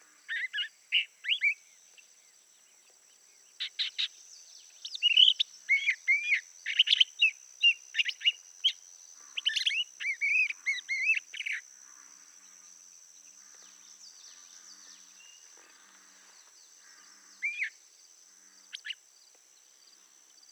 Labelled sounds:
Crissal Thrasher (Toxostoma crissale)